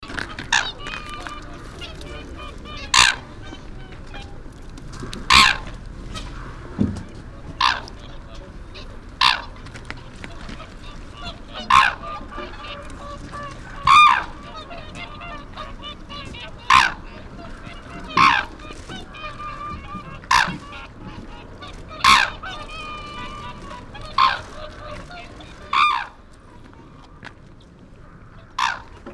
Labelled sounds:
Red-crowned Crane (Grus japonensis)
- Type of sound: alarm call, call
- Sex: female, male
- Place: Kushiro, Japan
- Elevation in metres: 40
- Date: 2008-02-25 14:40
- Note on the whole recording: Sound atmosphere at the Akan International Crane Centre ... adults and juveniles ... the youngsters making the whistling sound ... lots of background noise ... parabolic reflector ... the local white-tailed eagles barrel in at zero height ... slide their talons on the ice ... grab the fish and power out ... the crane adults start alarm calling on every approach